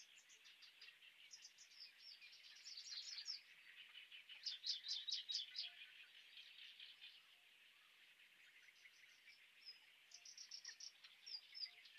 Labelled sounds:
Black-browed Reed Warbler (Acrocephalus bistrigiceps)
- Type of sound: song